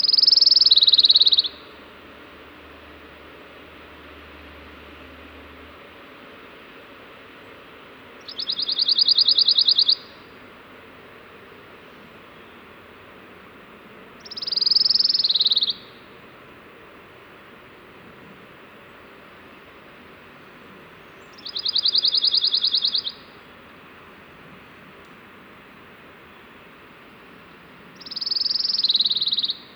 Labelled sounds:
Pine Warbler (Setophaga pinus)
- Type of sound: song